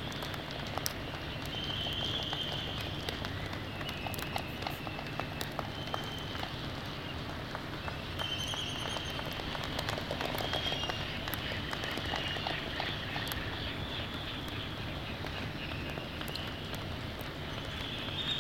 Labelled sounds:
Laysan Albatross (Phoebastria immutabilis)